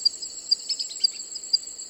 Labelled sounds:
Wandering Whistling Duck (Dendrocygna arcuata)
- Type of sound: call
- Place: Roebuck Plains, Shire of Broome, Western Australia, Australia
- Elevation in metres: 10
- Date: 2023-01-15 01:47